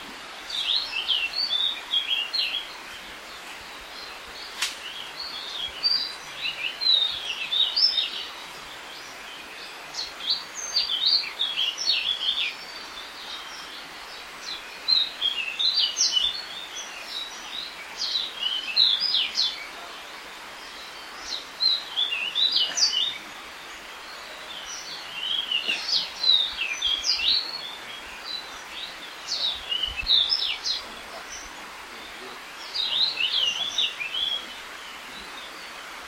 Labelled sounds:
Ashy-bellied White-eye (Zosterops citrinella)
- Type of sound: call, song
- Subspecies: albiventris
- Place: Wetar Island, Indonesia
- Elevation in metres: 190
- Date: 2014-10-11 09:30